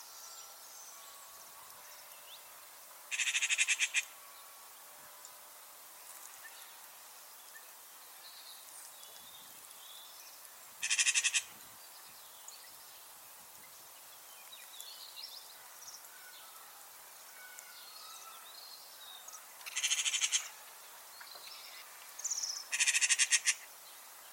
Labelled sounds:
Eurasian Magpie (Pica pica)
- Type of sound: call